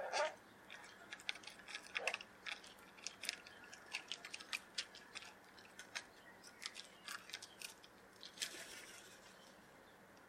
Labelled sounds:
Hooded Crow (Corvus cornix)